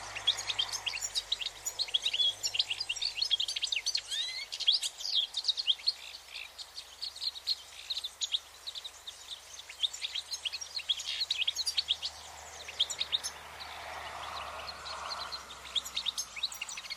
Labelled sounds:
European Goldfinch (Carduelis carduelis)